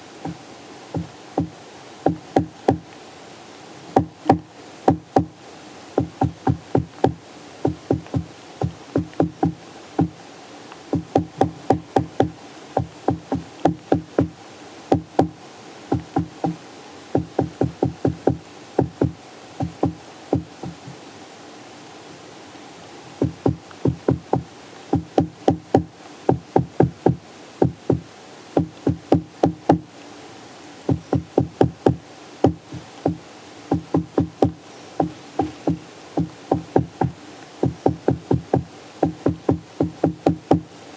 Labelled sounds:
Black Woodpecker (Dryocopus martius)
- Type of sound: drumming